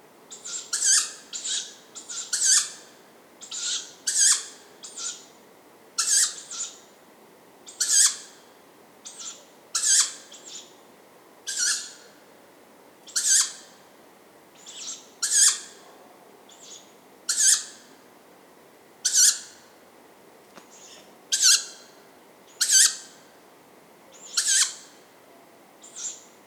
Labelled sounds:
Tawny Owl (Strix aluco)
- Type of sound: begging call